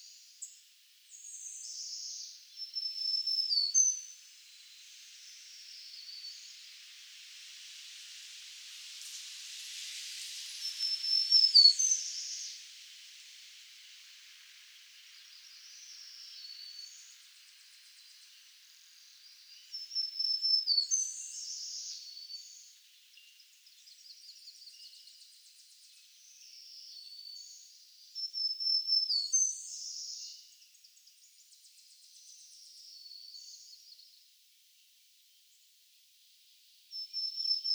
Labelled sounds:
Black-throated Green Warbler (Setophaga virens)
- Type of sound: song